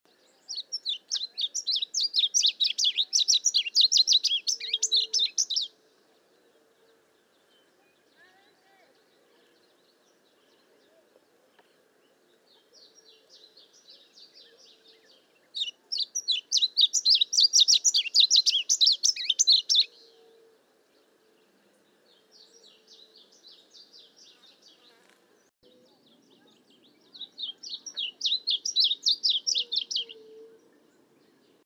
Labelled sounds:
Varied Bunting (Passerina versicolor)
- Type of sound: song
- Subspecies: dickeyae
- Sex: male
- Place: Parque La Colorada, Álamos, Sonora, Mexico
- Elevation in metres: 500
- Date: 2018-07-25 06:56
- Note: countersinging to another bird, then took off; short, scrubby vegetation on a hill; interval shortened at 0:25, one more song, and it took off again